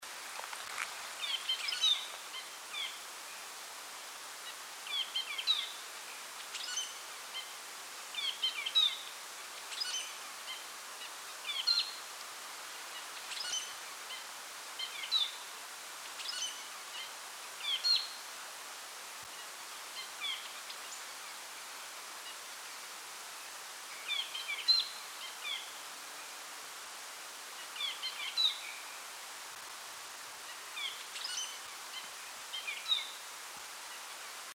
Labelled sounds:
Chestnut-breasted Chlorophonia (Chlorophonia pyrrhophrys)
- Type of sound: song
- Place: Finca La Selva (Quebrada San Jose), sobre Toche, Cajamarca, Tolima, Colombia
- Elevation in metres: 2600
- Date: 1998-07-16 13:20